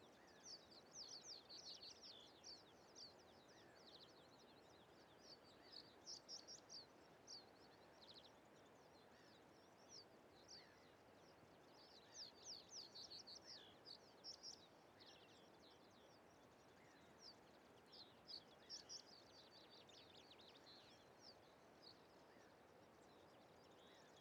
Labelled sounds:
Common Linnet (Linaria cannabina)
- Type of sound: song